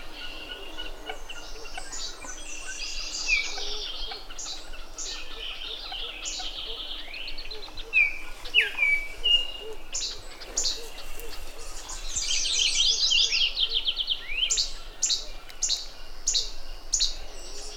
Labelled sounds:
Baltimore Oriole (Icterus galbula)
- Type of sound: call